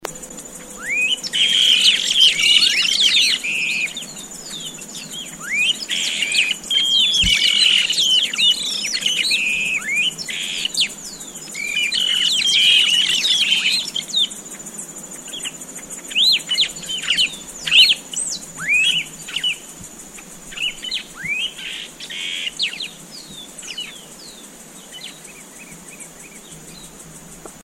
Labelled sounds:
Yellow-rumped Marshbird (Pseudoleistes guirahuro)
- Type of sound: individuals
- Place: Piracicaba, São Paulo 500 call, Brazil
- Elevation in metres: 9
- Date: 2011-02-05 16:30